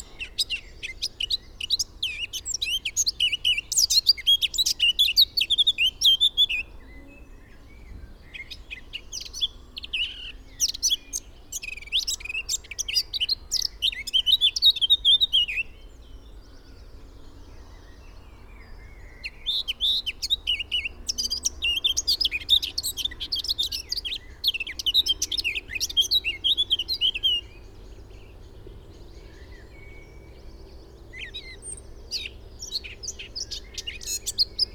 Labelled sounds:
Eurasian Blackcap (Sylvia atricapilla)
- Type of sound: song